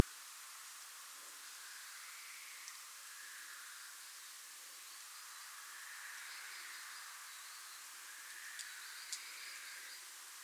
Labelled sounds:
Green Sandpiper (Tringa ochropus)
- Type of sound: flight call
- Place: Maarn, Utrechtse Heuvelrug, Utrecht, Netherlands
- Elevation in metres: 10
- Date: 2019-06-19 03:00